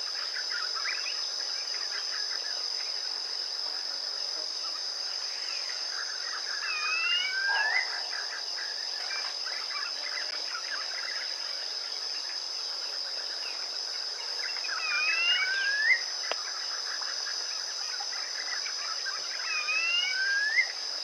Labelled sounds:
Honeyguide Greenbul (Baeopogon indicator)
- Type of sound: call